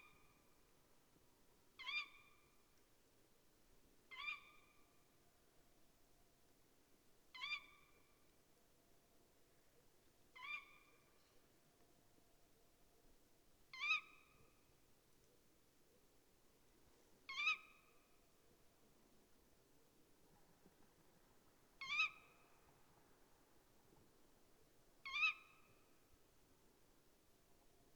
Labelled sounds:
Tawny Owl (Strix aluco)
- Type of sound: call